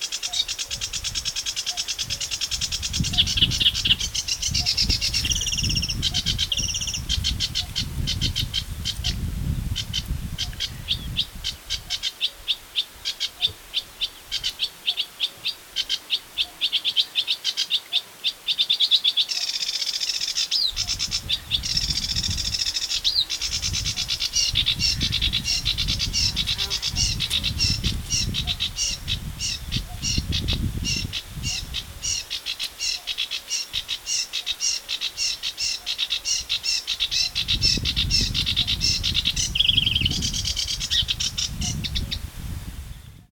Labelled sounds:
Sedge Warbler (Acrocephalus schoenobaenus)
- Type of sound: song